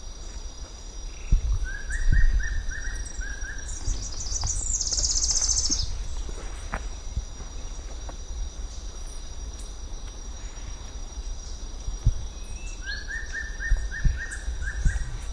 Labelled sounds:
Wing-barred Piprites (Piprites chloris)
- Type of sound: song
- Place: Abra Patricia area, Alto Mayo at the Llanteria, San Martin, Peru
- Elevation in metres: 1460
- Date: 2006-09-24 12:30